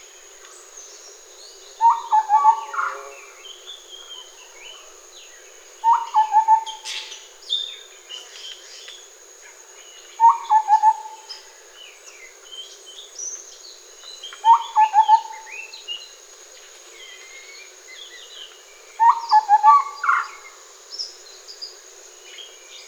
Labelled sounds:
Indian Scimitar Babbler (Pomatorhinus horsfieldii)
- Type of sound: call